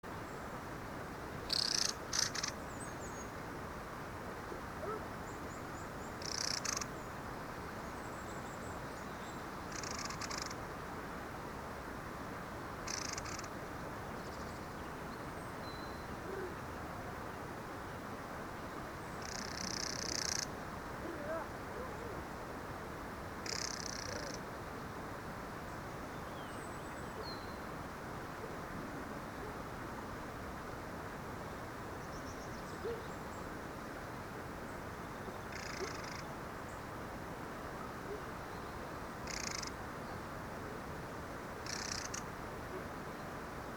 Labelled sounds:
Mistle Thrush (Turdus viscivorus)
- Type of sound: call
- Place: Büzeyir, Lerik, Ardabil Province, Azerbaijan
- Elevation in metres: 1500
- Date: 2019-04-01 08:00